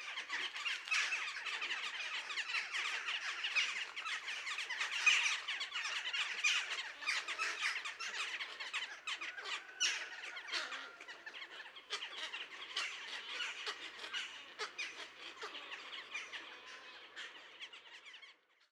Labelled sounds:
Western Jackdaw (Coloeus monedula)